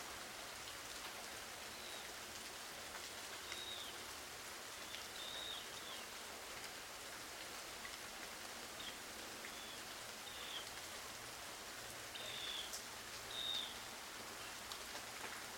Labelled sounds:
Dunlin (Calidris alpina)
- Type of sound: flight call, nocturnal flight call
- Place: Bidasoaldea (near Hondarribia), Gipuzkoa, Euskadi, Spain
- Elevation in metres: 10
- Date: 2021-04-26 23:30